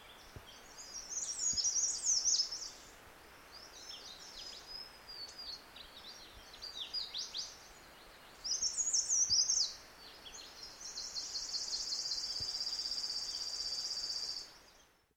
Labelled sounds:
Emei Leaf Warbler (Phylloscopus emeiensis)
- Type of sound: song